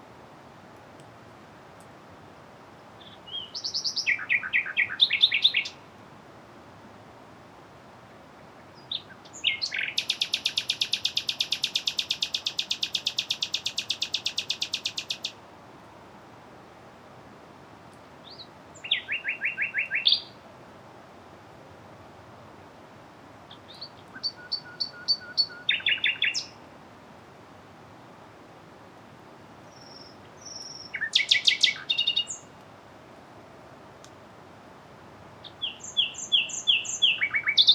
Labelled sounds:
Common Nightingale (Luscinia megarhynchos)
- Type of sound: song